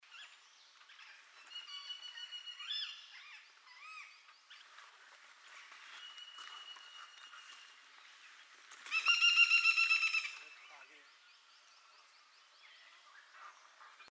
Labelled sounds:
Rufous Woodpecker (Micropternus brachyurus)
- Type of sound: call
- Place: Jim Corbett National Park (near Ramnagar), Nainital, Uttarakhand, India
- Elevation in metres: 360
- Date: 2018-04-07 07:30
- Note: First thought of Himalayan Woodpecker, later saw this bird while calling